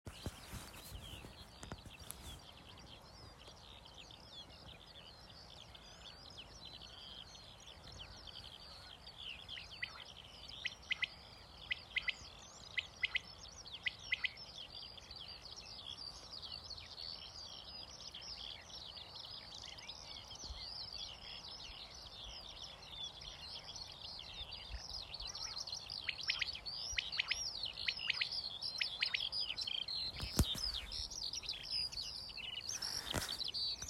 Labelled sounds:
Common Quail (Coturnix coturnix)
- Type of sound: song
- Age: adult
- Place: Arrondissement de Dole (near Germigney), Jura, Bourgogne-Franche-Comté, France
- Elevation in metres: 220
- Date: 2022-05-27 07:00